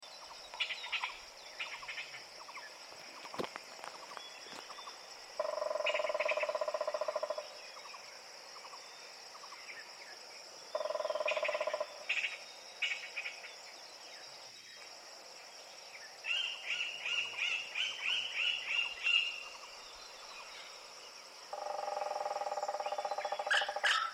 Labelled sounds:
Pale-headed Woodpecker (Gecinulus grantia)
- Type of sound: call, drumming
- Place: Mishmi, near Chidu (km10-12), Arunachal Pradesh, India
- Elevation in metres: 650
- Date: 2019-04-11 17:03